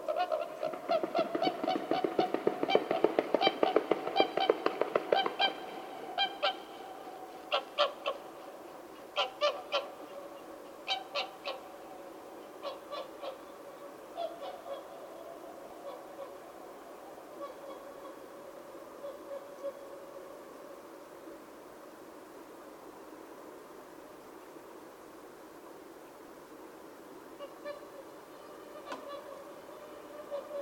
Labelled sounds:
Whooper Swan (Cygnus cygnus)